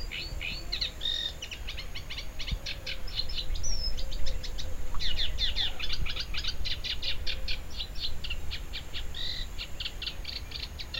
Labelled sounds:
Eurasian Reed Warbler (Acrocephalus scirpaceus)
- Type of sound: song